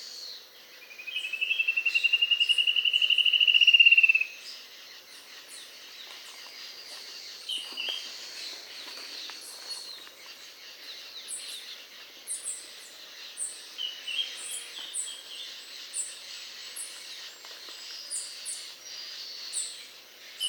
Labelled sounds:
Spot-backed Antshrike (Hypoedaleus guttatus)
- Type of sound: song